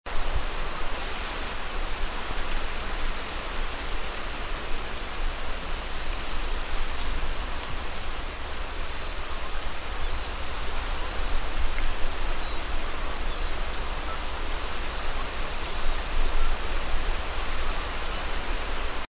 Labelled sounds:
White-crowned Sparrow (Zonotrichia leucophrys)
- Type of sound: flight call
- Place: Rocky Point Bird Observatory, Metchosin, Vancouver Island, BC, Canada
- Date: 2012-09-01 09:56